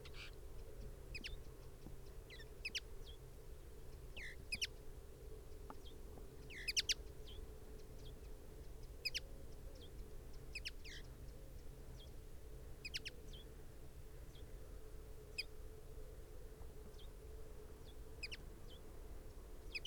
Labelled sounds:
Common Linnet (Linaria cannabina)